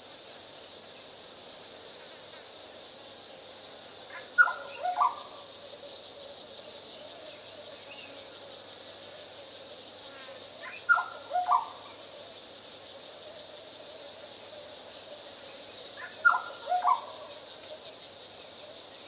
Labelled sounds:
Black-headed Oriole (Oriolus larvatus)
- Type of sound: song